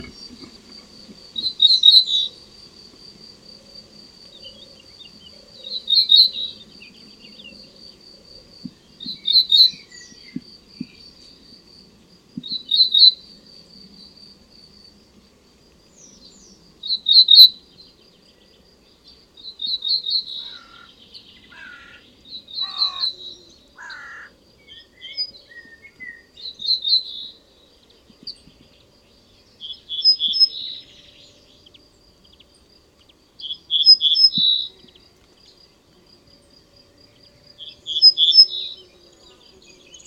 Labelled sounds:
Ortolan Bunting (Emberiza hortulana)
- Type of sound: call, song
- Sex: male
- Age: adult
- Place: Arrondissement de Confolens (near Souvigné), Charente, Nouvelle-Aquitaine, France
- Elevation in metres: 100
- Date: 2022-05-19 13:00